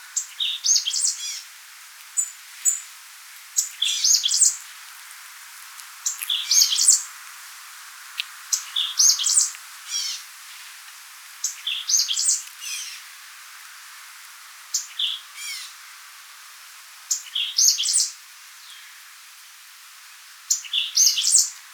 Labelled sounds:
Yellow-throated Euphonia (Euphonia hirundinacea)
- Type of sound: song
- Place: Xalapa Enríquez, Xalapa, Veracruz, Mexico
- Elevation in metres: 1400
- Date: 2019-04-15 10:00